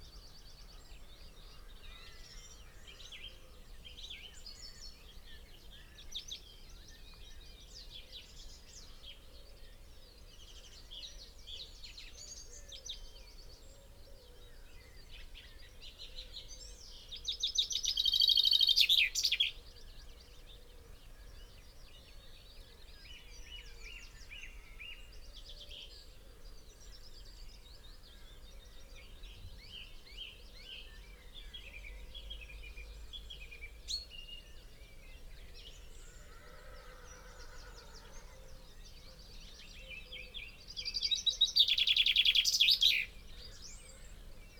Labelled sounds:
Common Chaffinch (Fringilla coelebs)
- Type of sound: song